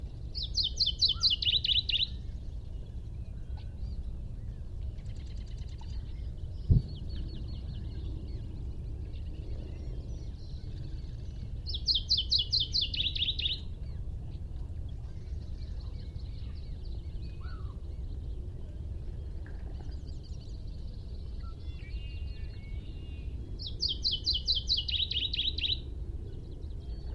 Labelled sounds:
Black-polled Yellowthroat (Geothlypis speciosa)
- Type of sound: song
- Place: Ciénegas del Lerma, México, Mexico
- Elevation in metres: 2600
- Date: 2015-06-21 09:30
- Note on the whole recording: plane coming in